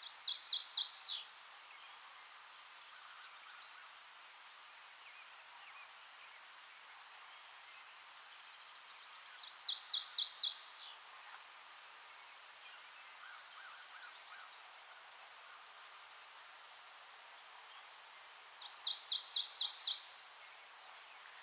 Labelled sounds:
Indigo Bunting (Passerina cyanea)
- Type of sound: song